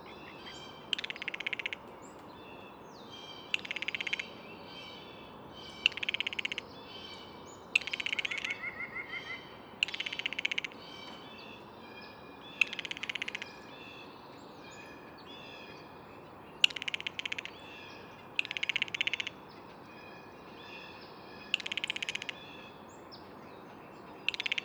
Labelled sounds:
Blue Jay (Cyanocitta cristata)
- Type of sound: call